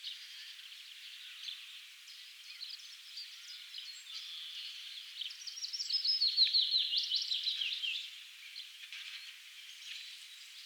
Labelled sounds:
Willow Warbler (Phylloscopus trochilus)
- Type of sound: song